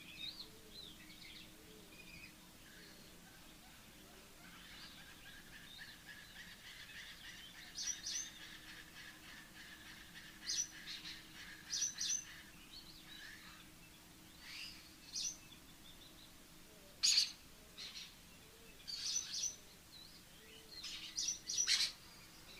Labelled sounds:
Lesser Kestrel (Falco naumanni)